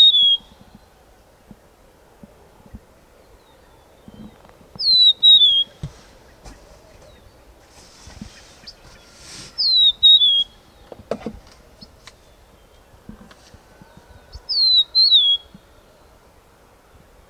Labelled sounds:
Rufous-naped Lark (Mirafra africana)